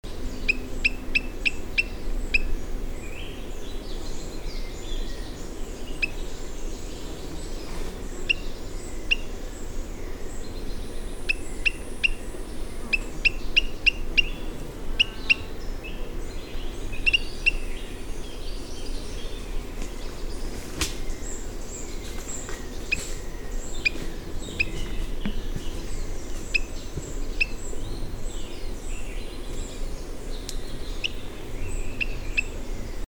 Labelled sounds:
Eared Pygmy Tyrant (Myiornis auricularis)
- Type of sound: call
- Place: Santa Catarina; Salto do Pirai, near Joinville, Brazil
- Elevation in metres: 40
- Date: 2002-11-30 15:42